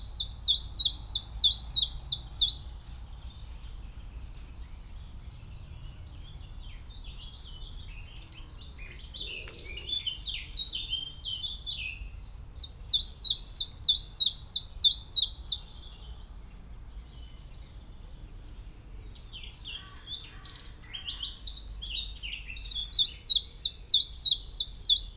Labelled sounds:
Common Chiffchaff (Phylloscopus collybita)
- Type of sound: song